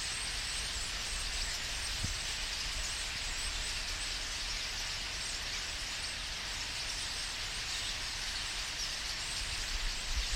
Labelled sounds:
Common Starling (Sturnus vulgaris)
- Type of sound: call